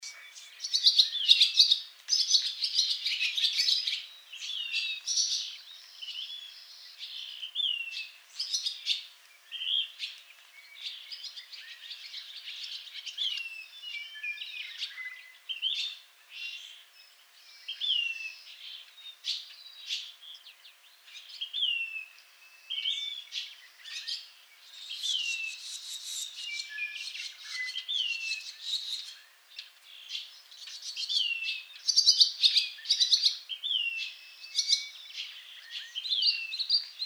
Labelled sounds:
Say's Phoebe (Sayornis saya)
- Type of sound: song
- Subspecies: saya
- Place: Old Post No. 43 (near Fir Mountain), Division No. 3, Saskatchewan, Canada
- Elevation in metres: 850
- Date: 2014-06-08 06:50